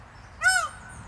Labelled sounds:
Indian Peafowl (Pavo cristatus)
- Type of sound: call
- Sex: male
- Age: adult
- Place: Baldon Lane (near Nuneham Courtenay), Oxfordshire, England, United Kingdom
- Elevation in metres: 80
- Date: 2024-03-26 06:00
- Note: Calls (all three recordings from same bird) from bird perched in mature oak; this population was discussed in Brit. Birds 112 • June 2019 • 337 – 348; the recordist considers it unlikely that the population is self-sustaining